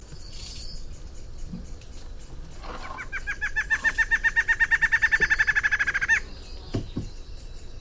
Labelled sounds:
Barred Antshrike (Thamnophilus doliatus)
- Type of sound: song
- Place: Nanchital, Ver Mangrove area in the river, Mexico
- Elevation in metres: 20
- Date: 2015-07-15 09:30